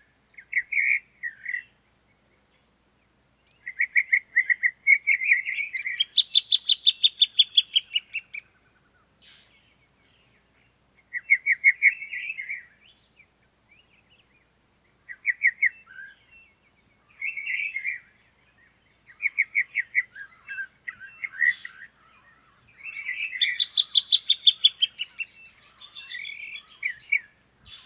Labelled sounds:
Plain Thornbird (Phacellodomus inornatus)
- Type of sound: song